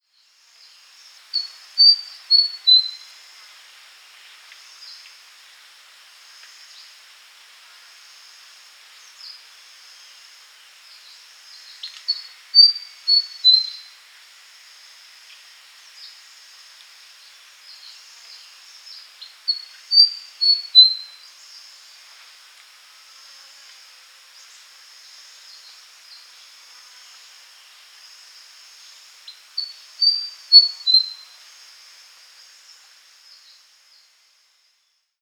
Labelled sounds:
White-throated Fantail (Rhipidura albicollis)
- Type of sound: song
- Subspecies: celsa
- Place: Doi Lang West Slope, Doi Pha Hom Pok National Park, Fang, Chiang Mai, Thailand
- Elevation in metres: 1700
- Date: 2023-04-11 11:51